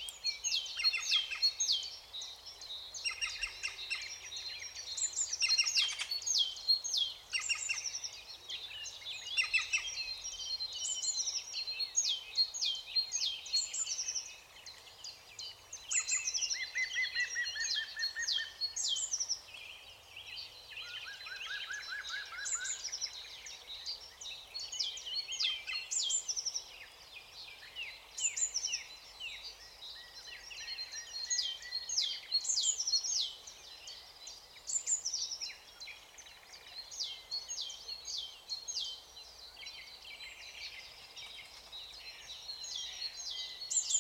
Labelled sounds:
Common Chiffchaff (Phylloscopus collybita)
- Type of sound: dawn song